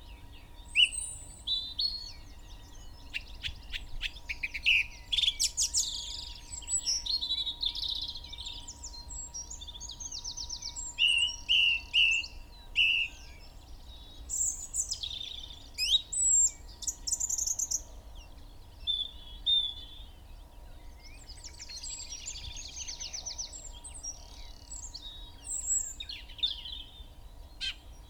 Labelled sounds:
Song Thrush (Turdus philomelos)
- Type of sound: song